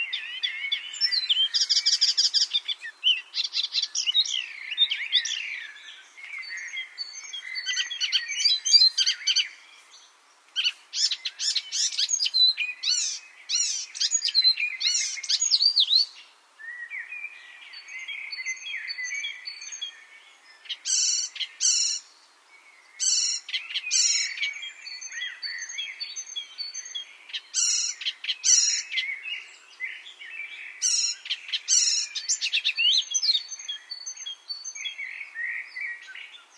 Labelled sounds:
Icterine Warbler (Hippolais icterina)
- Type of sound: song